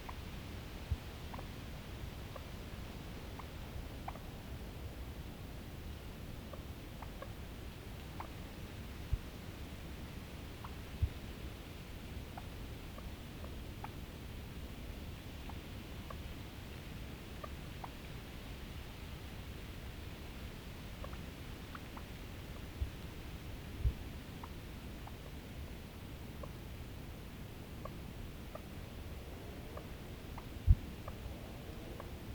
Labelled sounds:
Wild Turkey (Meleagris gallopavo)
- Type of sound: call